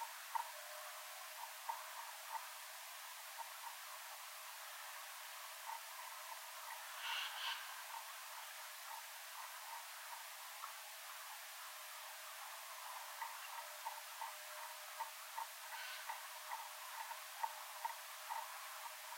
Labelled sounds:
Eurasian Jay (Garrulus glandarius)
- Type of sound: call